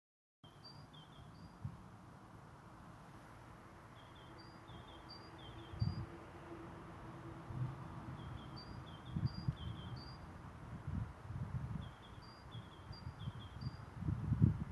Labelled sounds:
Great Tit (Parus major)
- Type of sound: song
- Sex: male
- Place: Castel Focognano (Rassina), Provincia di Arezzo, Toscana, Italy
- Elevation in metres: 300
- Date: 2021-03-22 15:00